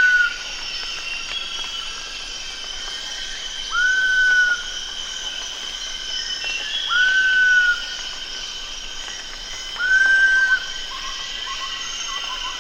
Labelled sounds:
Giant Pitta (Hydrornis caeruleus)
- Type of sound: song